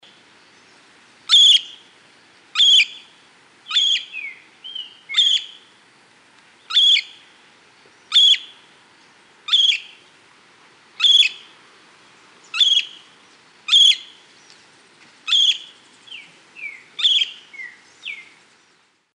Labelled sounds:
Boat-billed Flycatcher (Megarynchus pitangua)
- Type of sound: dawn song
- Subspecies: pitangua
- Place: Parque Nacional da Serra do Cipó. Rio Cipó, Brazil
- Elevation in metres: 760
- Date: 1999-12-15 13:57